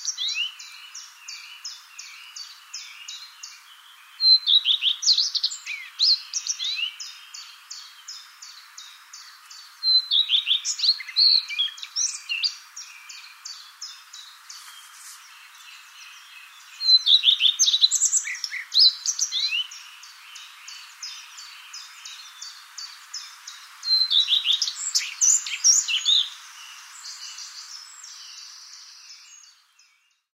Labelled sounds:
Common Redstart (Phoenicurus phoenicurus)
- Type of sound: song